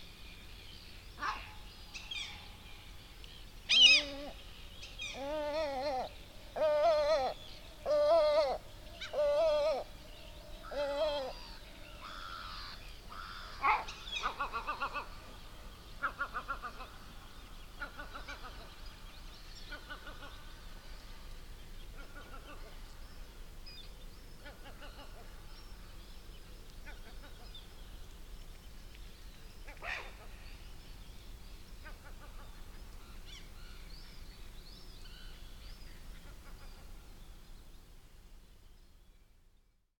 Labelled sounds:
Great Black-backed Gull (Larus marinus)
- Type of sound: flight call